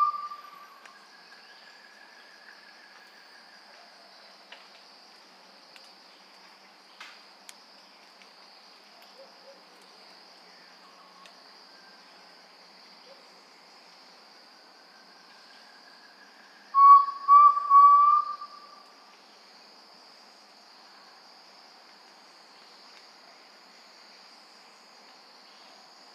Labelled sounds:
Undulated Tinamou (Crypturellus undulatus)
- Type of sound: song